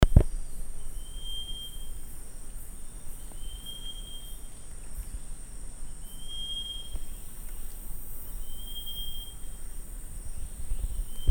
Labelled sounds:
Rufous-winged Philentoma (Philentoma pyrhoptera)
- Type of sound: song
- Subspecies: pyrhoptera
- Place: Geragai, Kabupaten Tanjung Jabung Timur, Jambi, Indonesia
- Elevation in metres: 20
- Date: 2018-08-11 10:00
- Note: Habitat: peatland forest, no edit